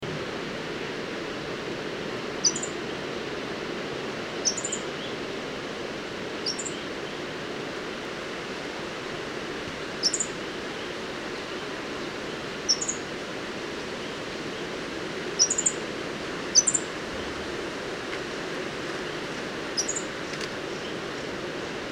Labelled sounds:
Gansu Leaf Warbler (Phylloscopus kansuensis)
- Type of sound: call
- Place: Baise Shi, Guangxi Zhuangzuzizhiqu, China
- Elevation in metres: 812
- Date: 2017-12-16 09:23